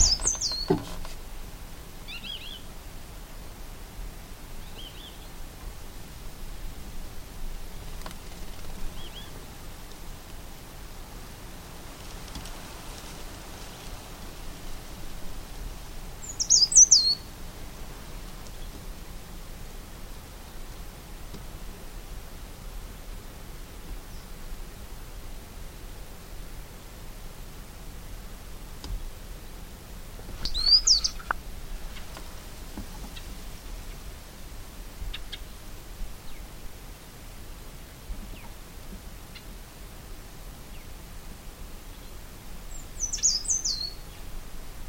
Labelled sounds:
Fairy Flycatcher (Stenostira scita)
- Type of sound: call
- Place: Camdeboo National Park (near Graaff-Reinet), Eastern Cape, South Africa
- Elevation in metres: 1000
- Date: 2014-08-21 11:00